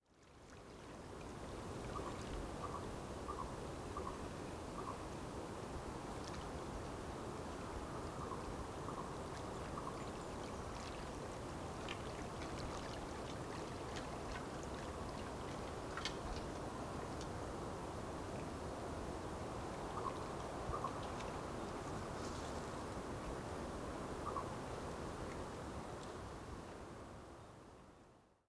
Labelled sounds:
Common Merganser (Mergus merganser)
- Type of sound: call
- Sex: male
- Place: Baden-Württemberg (near Markgröningen), Stuttgart, Baden-Württemberg, Germany
- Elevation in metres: 190
- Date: 2017-01-27
- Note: Faint, frog-like calls of a single male Merganser. Extract of XC354679